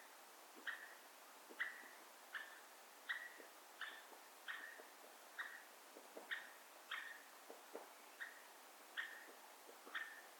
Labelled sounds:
White-backed Woodpecker (Dendrocopos leucotos)